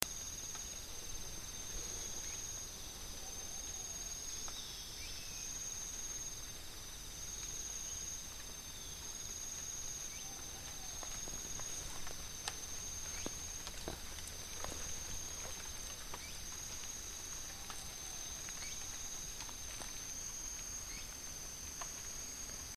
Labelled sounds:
Saffron-headed Parrot (Pyrilia pyrilia)
- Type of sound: flight call
- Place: Cerro de la Paz, nr. Serrania de los Yariguies, mun. Zapatoca Santande, Colombia
- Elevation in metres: 1300